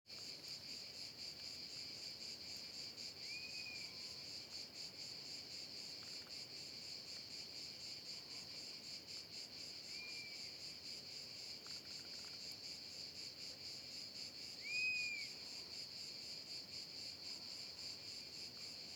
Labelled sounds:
European Honey Buzzard (Pernis apivorus)
- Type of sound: flight call
- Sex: male
- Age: adult
- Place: San Giovanni in Fiore, Province of Cosenza, Calabria, Italy
- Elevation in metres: 1000
- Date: 2023-08-11 17:32